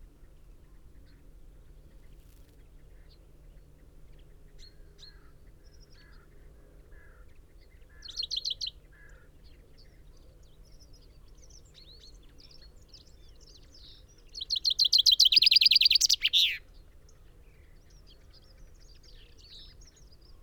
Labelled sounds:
Common Chaffinch (Fringilla coelebs)